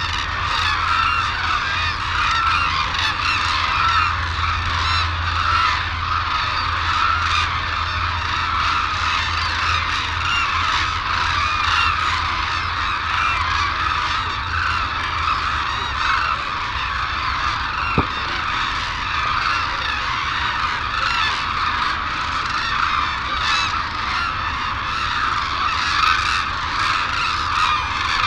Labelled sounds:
Hooded Crane (Grus monacha)